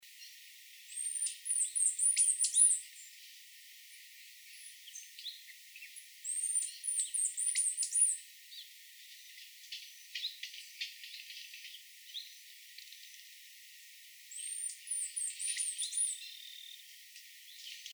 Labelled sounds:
Chestnut-capped Brushfinch (Arremon brunneinucha)
- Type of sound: song
- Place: Finca Getsemani - Garzón, Huila, Colombia
- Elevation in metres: 1500
- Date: 2022-01-07 10:30